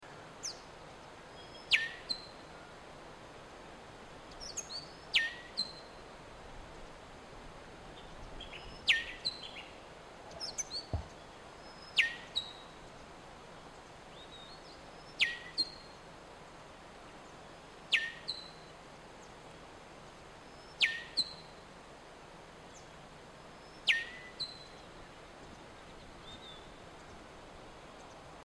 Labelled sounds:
Rufous Whistler (Pachycephala rufiventris)
- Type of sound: song
- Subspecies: rufiventris
- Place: You Yangs Regional Park, Geelong, Victoria, Australia
- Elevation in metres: 80
- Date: 2015-10-24 14:30